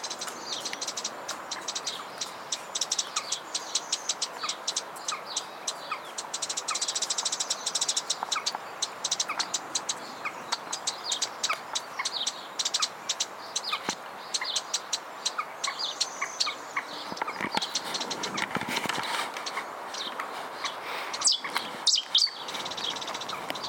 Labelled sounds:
Cetti's Warbler (Cettia cetti)
- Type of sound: alarm call, song
- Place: Baix Llobregat (near Viladecans), Barcelona, Catalunya, Spain
- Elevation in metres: 0
- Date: 2019-06-10 16:16
- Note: Continuous alarm calls from a hidden Cetti's Warbler (a bird was seen during the recording process, but this portion of the recording was edited out), with a brief snatch of song from a second bird. High pass filter applied below 1kHz